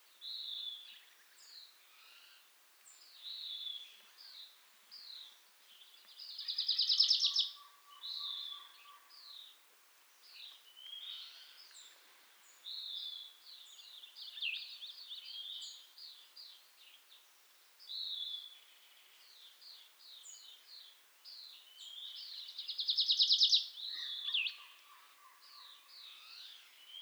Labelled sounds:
Grace's Warbler (Setophaga graciae)